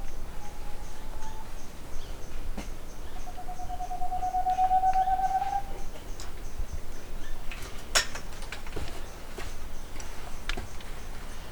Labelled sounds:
Moustached Antpitta (Grallaria alleni)
- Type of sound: song
- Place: Paz de las Aves, Pichincha, Ecuador
- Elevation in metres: 1800
- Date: 2023-11-13 09:38